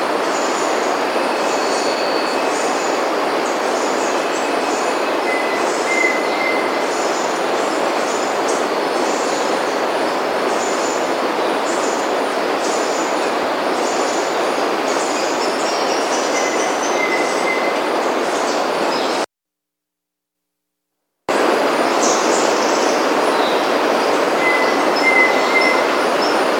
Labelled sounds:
White-bellied Antpitta (Grallaria hypoleuca)